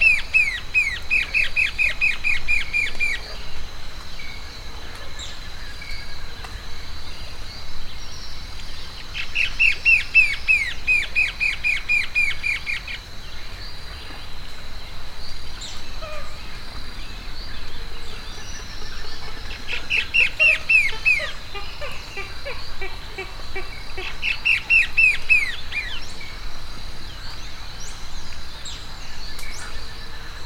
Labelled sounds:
Silvery-flanked Antwren (Myrmotherula luctuosa)
- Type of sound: song